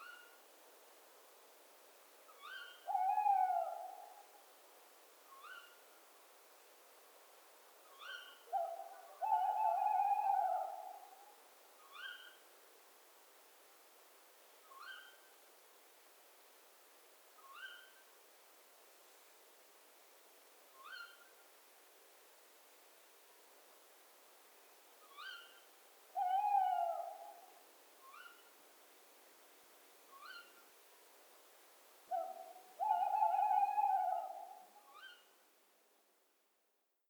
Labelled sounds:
Tawny Owl (Strix aluco)